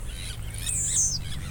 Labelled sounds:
Blue-black Grassquit (Volatinia jacarina)
- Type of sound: masl approx song
- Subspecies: splendens
- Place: Road to Boca Tapada, Costa Rica
- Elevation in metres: 50
- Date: 2022-04-13 12:30